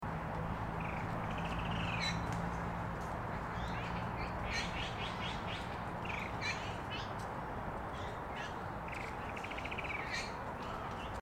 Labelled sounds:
Azure-winged Magpie (Cyanopica cyanus)
- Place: Olympic Forest Park, Beijing, China
- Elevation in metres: 40
- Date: 2021-10-23 17:30